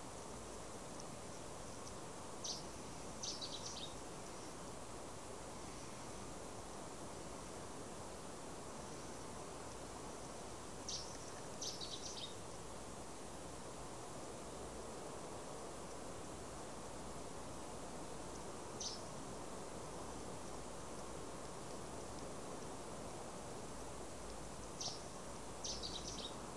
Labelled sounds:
Cetti's Warbler (Cettia cetti)
- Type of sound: song